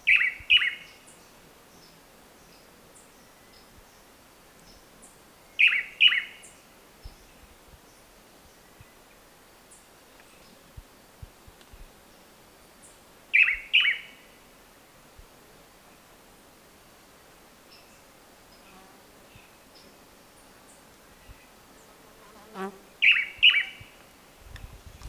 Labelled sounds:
Blue Manakin (Chiroxiphia caudata)
- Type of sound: call